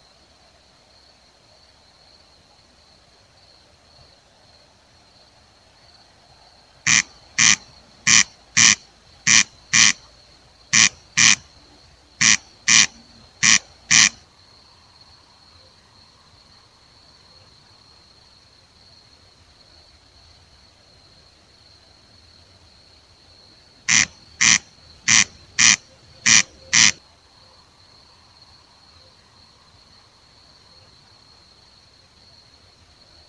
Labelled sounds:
Corn Crake (Crex crex)
- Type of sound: song